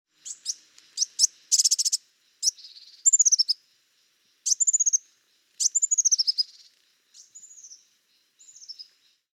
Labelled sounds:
Black-throated Sunbird (Aethopyga saturata)
- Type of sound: call, song
- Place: Old road area. Fraser's Hill (Bukit Fraser), Pahang, Malaysia
- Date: 2014-05-26 17:00